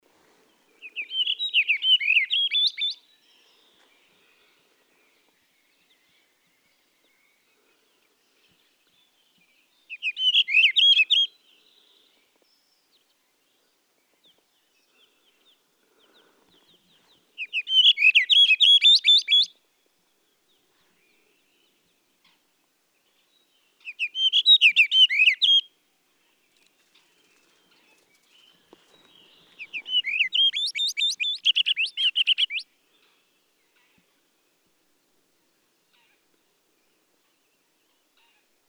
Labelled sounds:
Common Rock Thrush (Monticola saxatilis)
- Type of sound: song
- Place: Erdenesant, Mongolia
- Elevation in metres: 1430
- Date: 2013-05-23 04:40